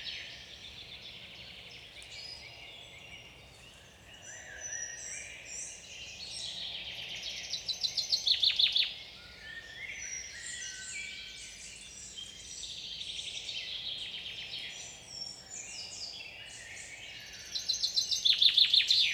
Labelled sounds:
Common Chaffinch (Fringilla coelebs)
- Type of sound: song